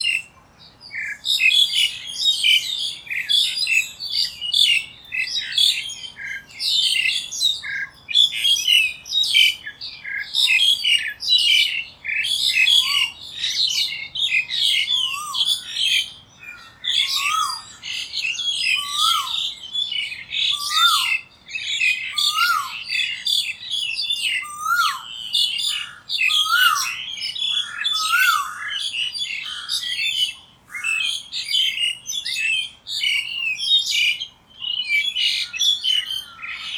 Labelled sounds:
Black-collared Starling (Gracupica nigricollis)
- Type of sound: call, song
- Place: Queen Sirikit Park (near Bangkok), Chatuchak, Krung Thep Maha Nakhon, Thailand
- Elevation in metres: 0
- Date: 2023-11-13 14:31